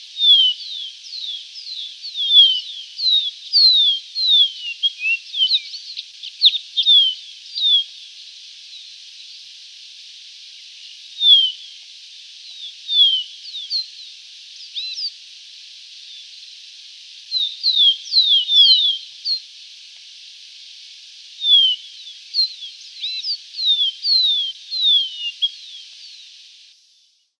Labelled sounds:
Tawny-bellied Seedeater (Sporophila hypoxantha)
- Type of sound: song